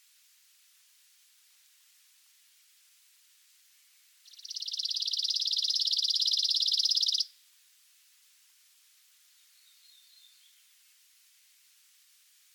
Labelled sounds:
Chipping Sparrow (Spizella passerina)
- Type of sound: song